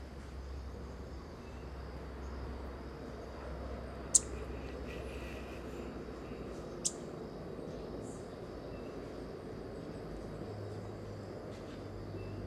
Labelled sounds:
Black-and-white Warbler (Mniotilta varia)
- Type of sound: call